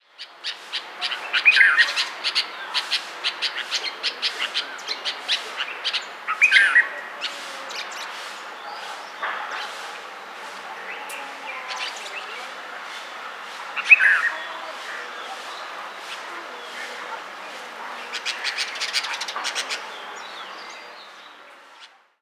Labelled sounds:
Red-vented Bulbul (Pycnonotus cafer)
- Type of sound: call, song
- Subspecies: bengalensis
- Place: Park Villa Resort, Budhanilakantha, Kathmandu, Bagmati Province, Nepal
- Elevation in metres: 1400
- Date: 2023-03-28 17:23